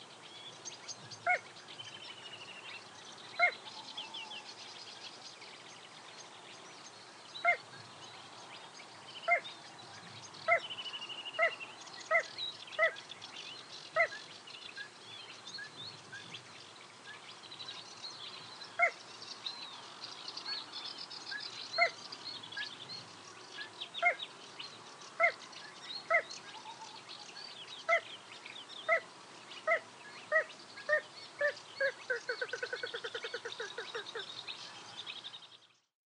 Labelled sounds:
Little Crake (Zapornia parva)
- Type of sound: song